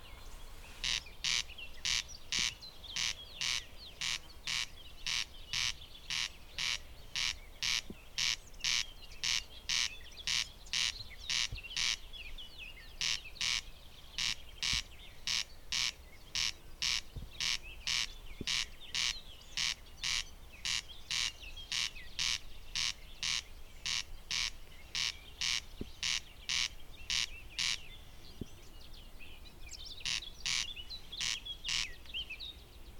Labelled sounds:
Corn Crake (Crex crex)
- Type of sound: song